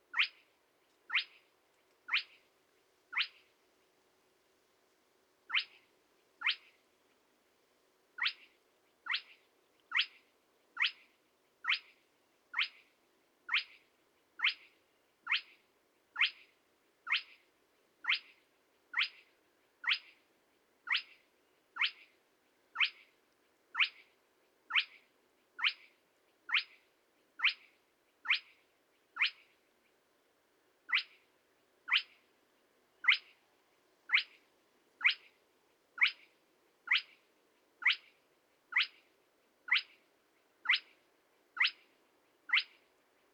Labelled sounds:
Spotted Crake (Porzana porzana)
- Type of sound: song